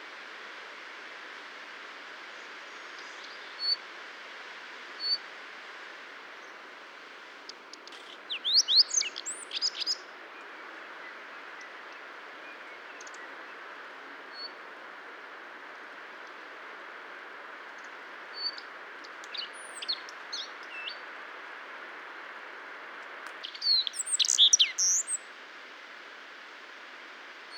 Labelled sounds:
Common Redstart (Phoenicurus phoenicurus)